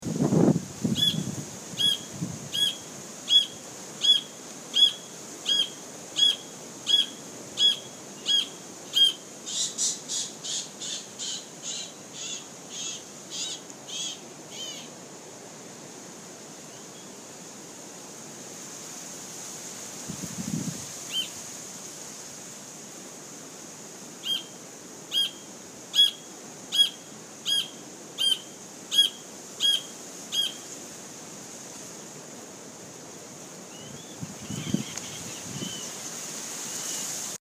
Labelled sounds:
Pacific Kingfisher (Todiramphus sacer)
- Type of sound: call
- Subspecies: manuae
- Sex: female, male
- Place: Ofu, Manu'a, United States
- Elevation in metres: 10
- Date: 2015-11-24 12:00
- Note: One bird calling from a breadfruit about ten feet from me, both birds of the pair call together later in the recording. The call at 0:10 seems to be used as an alarm type call